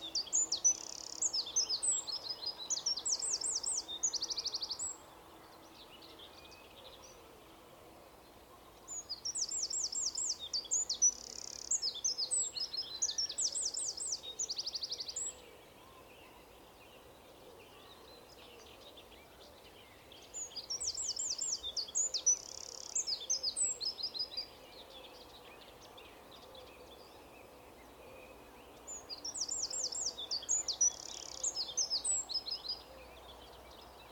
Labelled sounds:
Eurasian Wren (Troglodytes troglodytes)